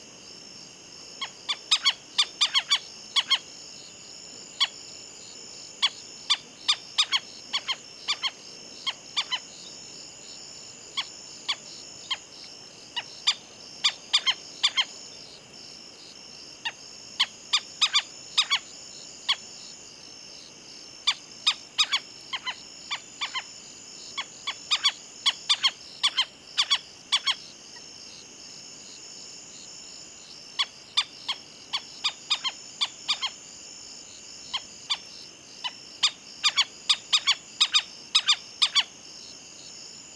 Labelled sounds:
Little Owl (Athene noctua)
- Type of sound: call